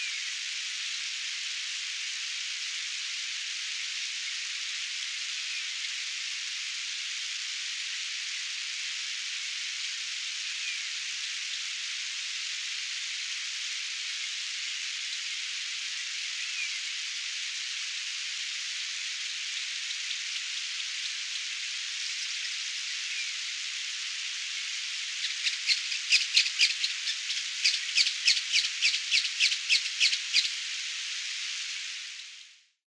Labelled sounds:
White-throated Tyrannulet (Mecocerculus leucophrys)
- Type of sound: song